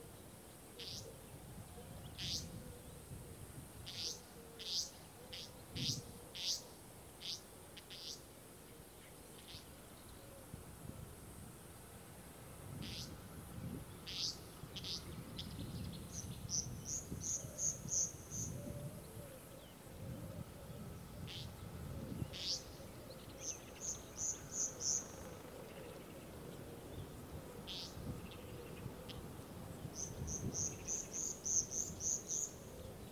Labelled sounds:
Cyprus Wheatear (Oenanthe cypriaca)